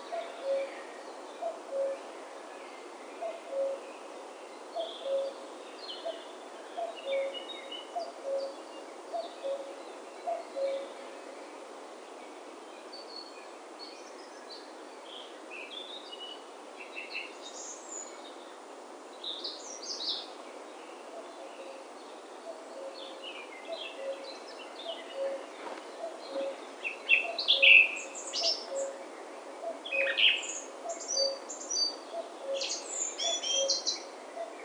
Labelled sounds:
Common Cuckoo (Cuculus canorus)
- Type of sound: song